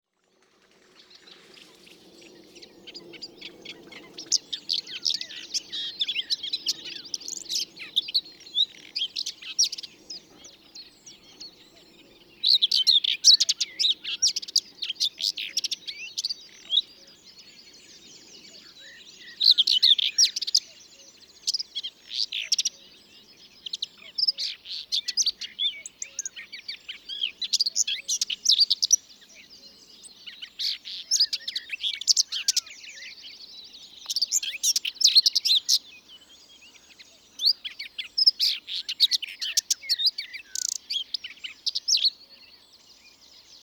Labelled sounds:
Common Whitethroat (Curruca communis)
- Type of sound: song
- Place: Cinqueux, Oise, Picardy, France
- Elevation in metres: 30
- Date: 1993-05-25 09:00